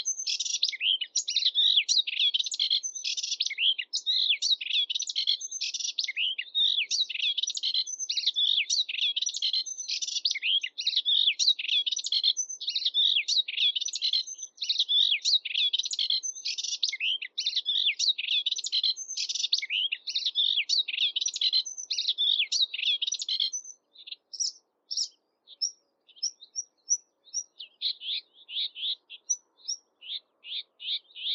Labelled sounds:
Melodious Warbler (Hippolais polyglotta)
- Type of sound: song